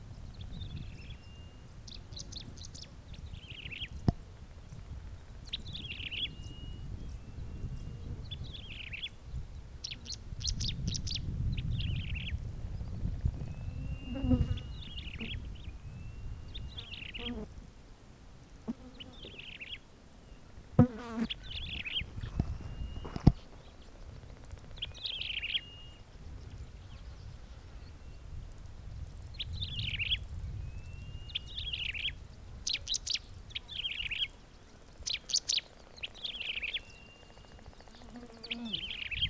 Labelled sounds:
Levaillant's Cisticola (Cisticola tinniens)
- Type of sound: song
- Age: adult
- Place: The Willows area, Bloemfontein, Free State, South Africa
- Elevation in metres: 1300
- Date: 2024-01-28 08:00